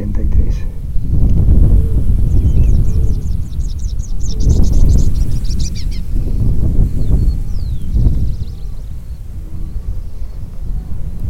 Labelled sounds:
Greater Yellow Finch (Sicalis auriventris)
- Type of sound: song